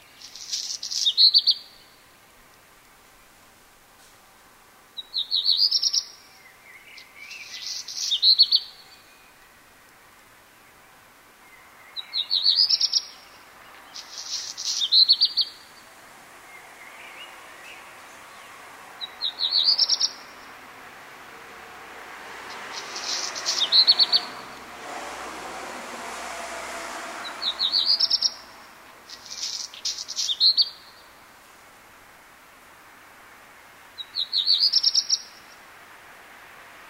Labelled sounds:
Black Redstart (Phoenicurus ochruros)
- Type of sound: Song